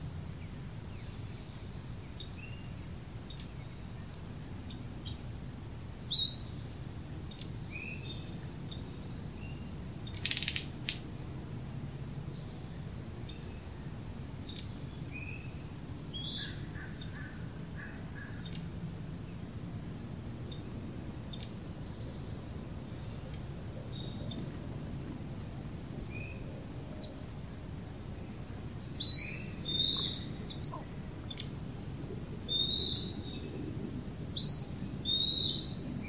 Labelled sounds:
Pacific-slope Flycatcher (Empidonax difficilis)
- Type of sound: song
- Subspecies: difficilis
- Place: Vashon, King County, Washington, United States
- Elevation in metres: 70
- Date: 2018-07-25 07:30